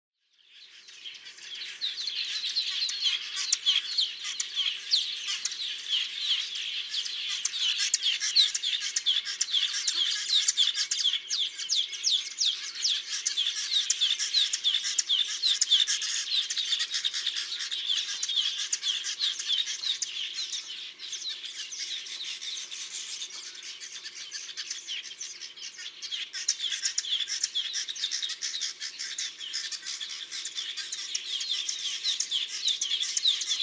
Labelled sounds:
Cape Weaver (Ploceus capensis)
- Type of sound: song
- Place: West Coast NP, Langebaan, Western Cape, South Africa
- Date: 2017-09-25 11:00